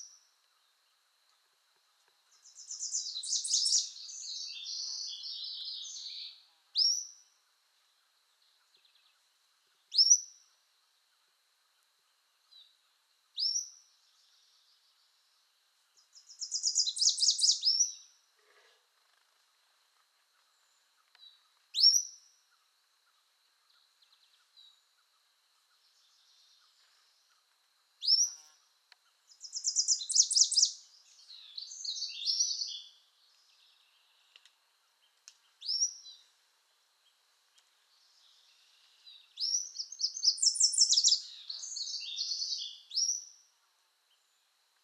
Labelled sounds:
Cordilleran Flycatcher (Empidonax occidentalis)
- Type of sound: call